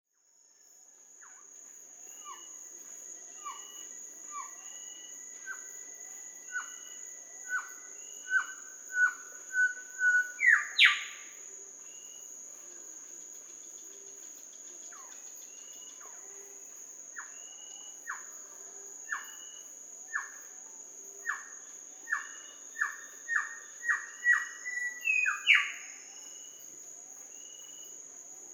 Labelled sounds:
Black-chinned Whistler (Pachycephala mentalis)
- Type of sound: song
- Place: Lolobata National Park, Binagara Halmahera, Indonesia
- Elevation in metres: 190
- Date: 2015-01-06 06:29